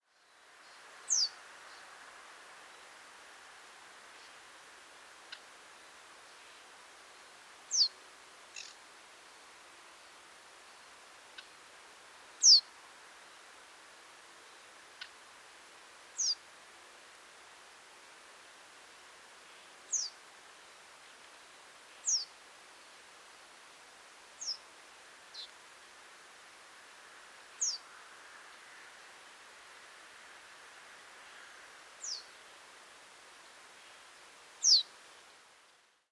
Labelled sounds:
Common Reed Bunting (Emberiza schoeniclus)
- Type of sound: call
- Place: Aardlapalu, Kastre Rural Municipality, Tartu maakond, Estonia
- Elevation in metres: 30
- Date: 2022-08-08 06:30
- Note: Ziu-call. hpf